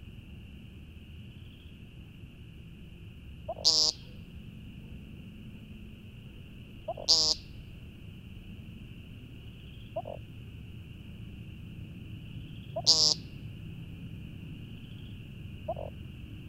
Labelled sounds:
American Woodcock (Scolopax minor)